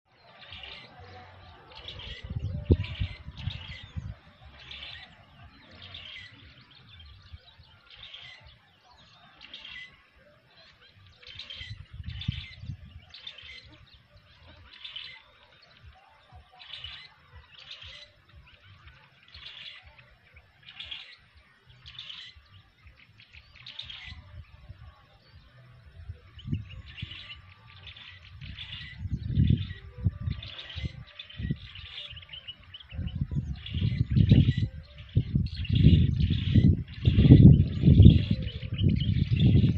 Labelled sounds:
Long-tailed Fiscal (Lanius cabanisi)
- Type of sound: call
- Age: adult
- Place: Mandegee farm, oloitoktok, Kenya
- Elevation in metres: 1500
- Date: 2020-11-08 9:23